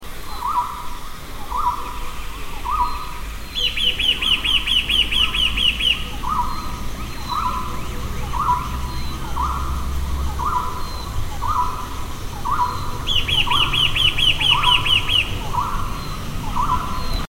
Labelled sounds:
Himalayan Cutia (Cutia nipalensis)
- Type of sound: song
- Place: Dakphel, Bhutan
- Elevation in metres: 1500
- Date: 2011-08-04 9:47